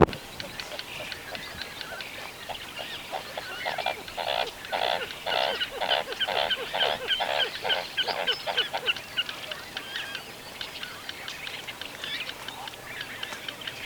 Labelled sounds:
American Coot (Fulica americana)
- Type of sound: call
- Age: adult
- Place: Monte Vista NWR, Rio Grande Co., Colorado, United States
- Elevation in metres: 2300
- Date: 2022-07-23 6:10
- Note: Natural vocalization from a marshy area with grasses and cattails